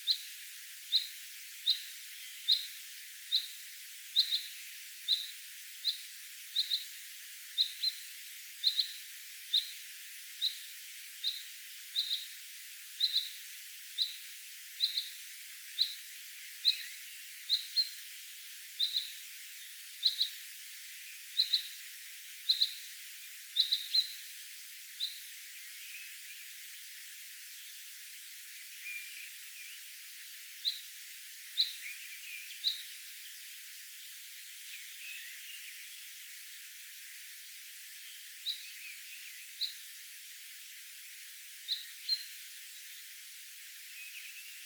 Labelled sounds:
Common Chaffinch (Fringilla coelebs)
- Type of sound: alarm call